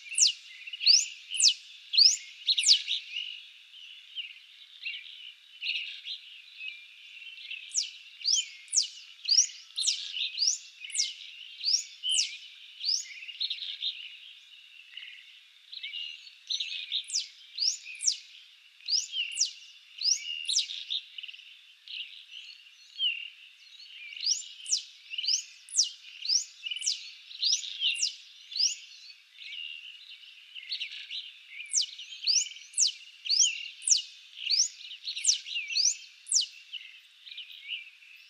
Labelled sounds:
Blue-and-yellow Tanager (Rauenia bonariensis)
- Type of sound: dawn song